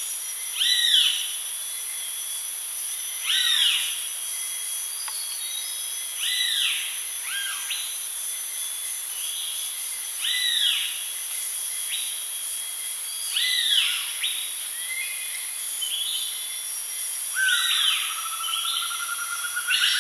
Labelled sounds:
Banded Broadbill (Eurylaimus javanicus)